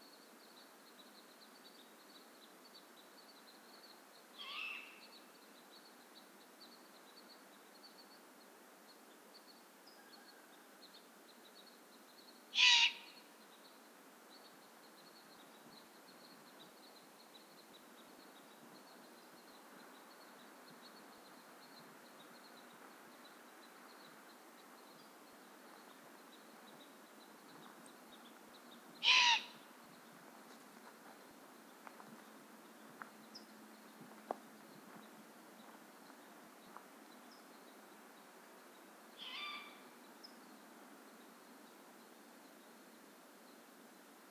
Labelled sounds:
Great Horned Owl (Bubo virginianus)